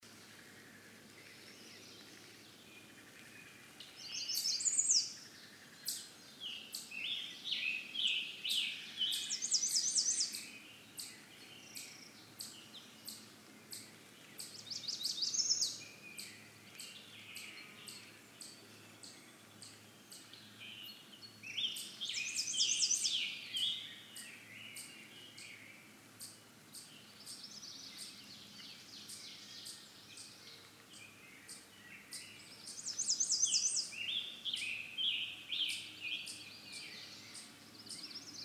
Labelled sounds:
Scarlet Tanager (Piranga olivacea)
- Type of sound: song
- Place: Hector (near Burdett), Schuyler County, New York, United States
- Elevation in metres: 500
- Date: 2020-05-22 11:00